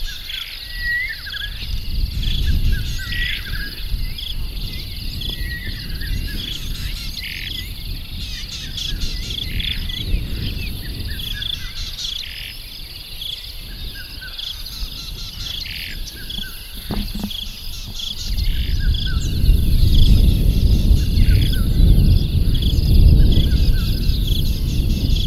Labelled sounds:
Southern Boubou (Laniarius ferrugineus)
- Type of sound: song